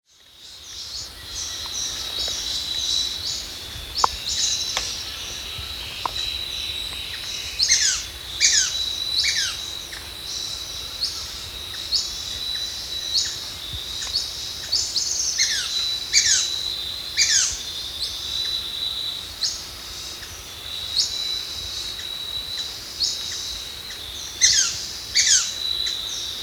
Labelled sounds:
Rufous-browed Tyrannulet (Phylloscartes superciliaris)
- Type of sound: dawn song
- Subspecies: griseocapillus
- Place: Morona-Santiago: w-slope Cord. de Cutucú, Ecuador
- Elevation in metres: 1450
- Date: 2002-08-20 06:00